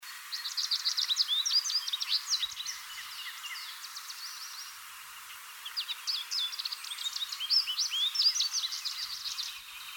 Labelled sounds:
American Goldfinch (Spinus tristis)
- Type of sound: song
- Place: Marsh View, Oakland County, Michigan, United States
- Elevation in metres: 280
- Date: 2016-04-15 10:00